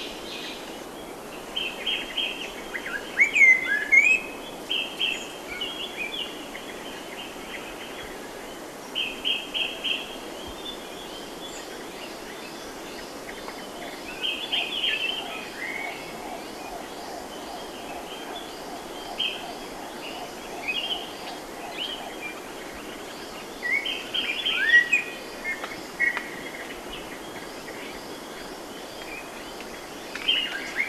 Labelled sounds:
Tanzanian Illadopsis (Illadopsis distans)
- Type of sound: song